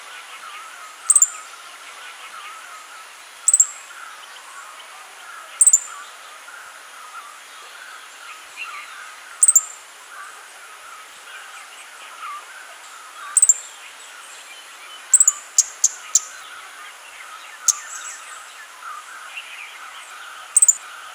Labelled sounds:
Pale-billed Flowerpecker (Dicaeum erythrorhynchos)
- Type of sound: song
- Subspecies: ceylonense
- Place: Kalawana (near Weddagala), Ratnapura, Sabaragamuwa Province, Sri Lanka
- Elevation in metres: 280
- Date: 2007-03-08 15:00
- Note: Two birds in small trees at Blue Magpie Lodge